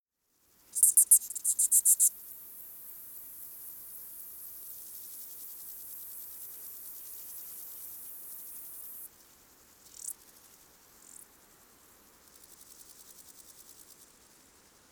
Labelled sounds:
Mieg's Saddle Bush-cricket (Neocallicrania miegii)
- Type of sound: calling song
- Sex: male
- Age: adult
- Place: Monton de Trigo, Segovia, Castilla y León, Spain
- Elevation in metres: 2000
- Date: 2017-07-14 18:10
- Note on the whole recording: High-pass filtered. m10 + stereo clippy em172